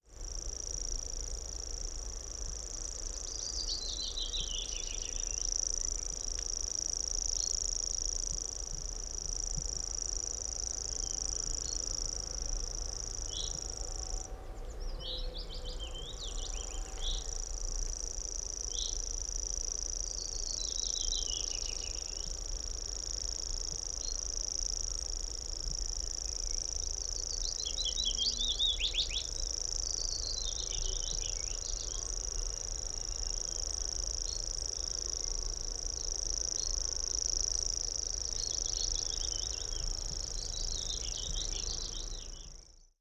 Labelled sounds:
Common Grasshopper Warbler (Locustella naevia)
- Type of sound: song
- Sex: male
- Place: Ardragh, Cavan, County Cavan, Ireland
- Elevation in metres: 110
- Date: 2023-04-26 18:30